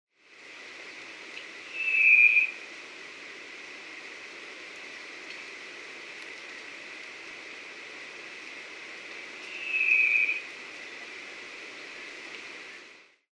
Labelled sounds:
Black-fronted Bushshrike (Chlorophoneus nigrifrons)
- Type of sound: call
- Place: Magoebaskloof, Tzaneen, Limpopo, South Africa
- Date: 2013-02-05 11:00